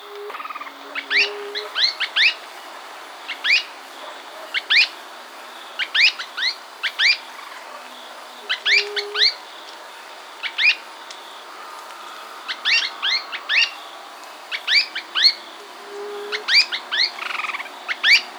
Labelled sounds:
Azara's Spinetail (Synallaxis azarae)
- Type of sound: song
- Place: Bremen-Cuchillas, Vereda Cruces, Filandia, Quindío, Colombia
- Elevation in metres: 1890
- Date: 2009-03-12 17:50